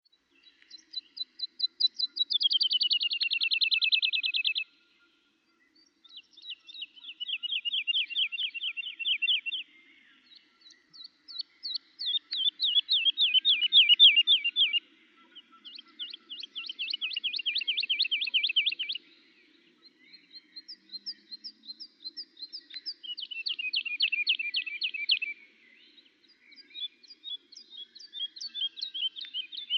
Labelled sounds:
Woodlark (Lullula arborea)